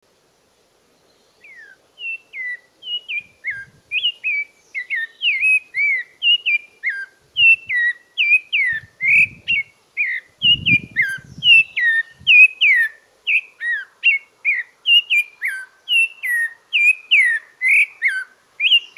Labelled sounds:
Rufous-bellied Thrush (Turdus rufiventris)
- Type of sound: song
- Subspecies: rufiventris
- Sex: male
- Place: Pelotas, Pelotas, Rio Grande do Sul, Brazil
- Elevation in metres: 0
- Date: 2015-11-06 05:15